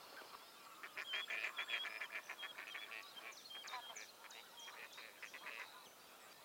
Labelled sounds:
Gadwall (Mareca strepera)
- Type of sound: flight call
- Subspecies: strepera
- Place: Lexmond, Vijfheerenlanden, Zuid-Holland, Netherlands
- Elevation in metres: 0
- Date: 2020-04-19 09:45
- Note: Male and female calling in flight